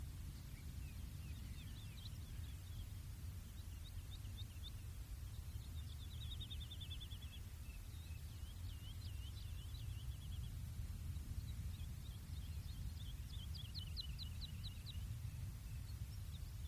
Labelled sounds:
Woodlark (Lullula arborea)
- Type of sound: song
- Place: Niedersachsen, Germany
- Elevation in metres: 90
- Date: 2021-05-29 08:35